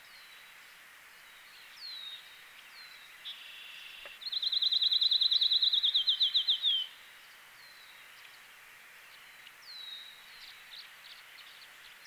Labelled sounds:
Field Sparrow (Spizella pusilla)
- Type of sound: song